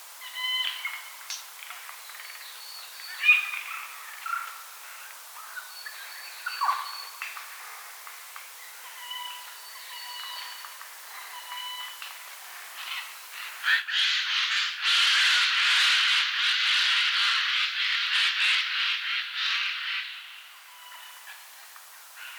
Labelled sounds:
Eurasian Jay (Garrulus glandarius)